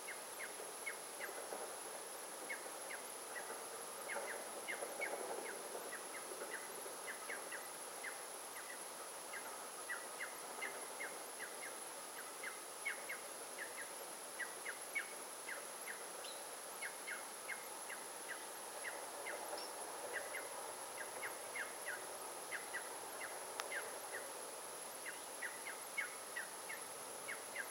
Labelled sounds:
Red Crossbill (Loxia curvirostra)